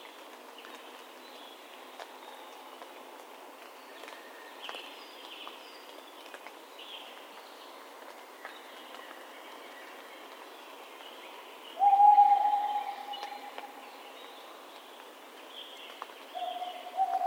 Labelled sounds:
Tawny Owl (Strix aluco)
- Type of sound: song